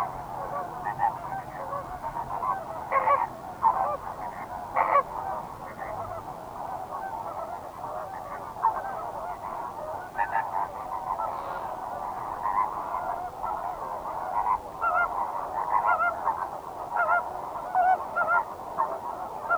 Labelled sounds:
Greater Flamingo (Phoenicopterus roseus)
- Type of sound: call